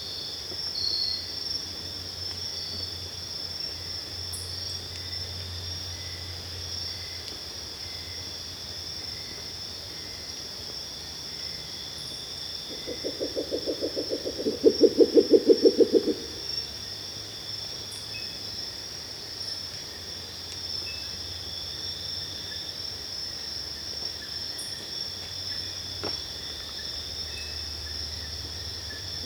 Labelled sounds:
Spectacled Owl (Pulsatrix perspicillata)